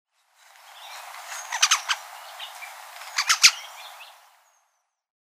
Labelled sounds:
Ring Ouzel (Turdus torquatus)
- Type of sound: call
- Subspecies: torquatus
- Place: Maashorst - Begrazingsgebied, Netherlands
- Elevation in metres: 20
- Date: 2012-04-15 09:00
- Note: Call from out of tree